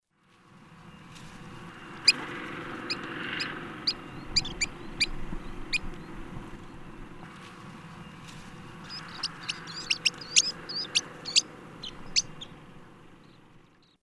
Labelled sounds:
Sanderling (Calidris alba)
- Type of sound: call, feeding calls
- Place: Guayas: "Ecuasal", near Salinas, Santa Elena Peninsula, Ecuador
- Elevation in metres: 10